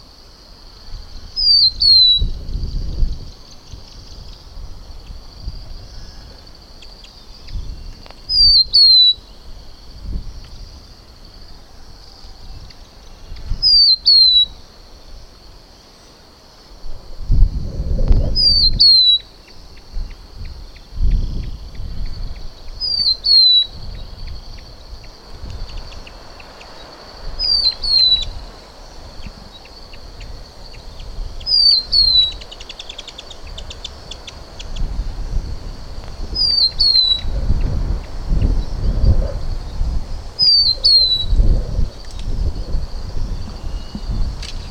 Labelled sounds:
Rufous-naped Lark (Mirafra africana)
- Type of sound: call